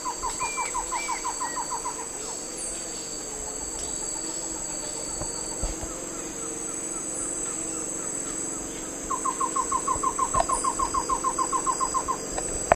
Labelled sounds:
Cocha Antshrike (Thamnophilus praecox)
- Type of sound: song